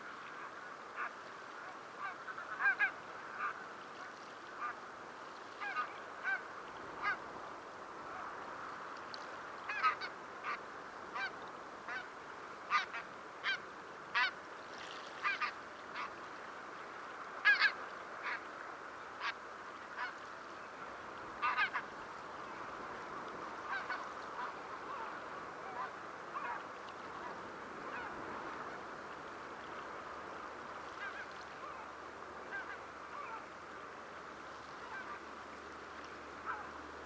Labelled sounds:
Greylag Goose (Anser anser)
- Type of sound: flight call